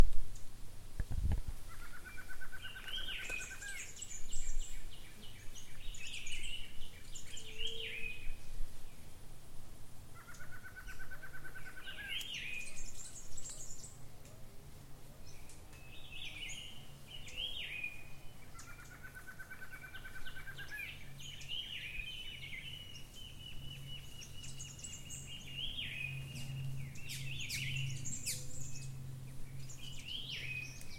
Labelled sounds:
White-eared Conebill (Conirostrum leucogenys)
- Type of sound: call
- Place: Venadillo. Vereda Limones, Colombia
- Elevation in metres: 260
- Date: 2013-10-23 11:00